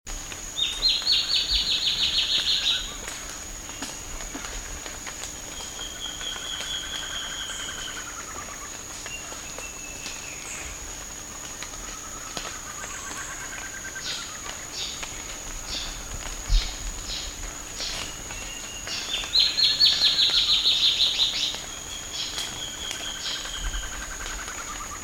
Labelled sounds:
Black-chinned Antbird (Hypocnemoides melanopogon)
- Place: PNN Chiribiquete, cunaré- Amú, Colombia
- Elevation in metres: 350
- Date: 2001-01-02